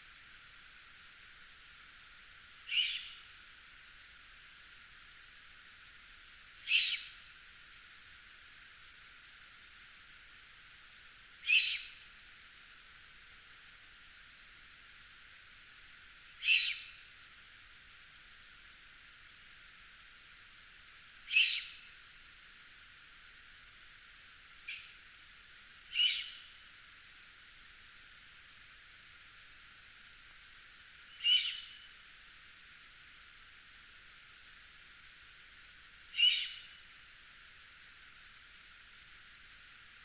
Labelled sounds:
Eurasian Eagle-Owl (Bubo bubo)
- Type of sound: Call from juvenile